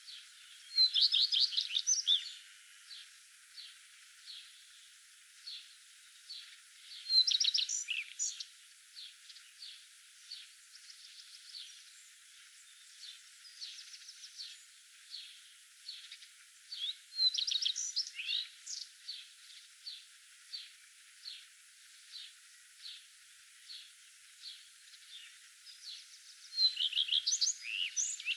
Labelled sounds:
Common Redstart (Phoenicurus phoenicurus)
- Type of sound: song
- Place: Berlin, Berlin, Germany
- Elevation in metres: 50
- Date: 2013-05-01 07:00